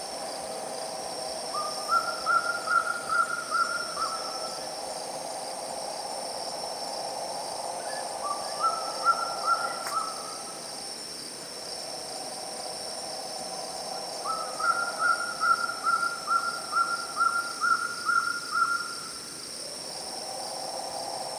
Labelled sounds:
Pale-vented Bush-hen (Amaurornis moluccana)
- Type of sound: song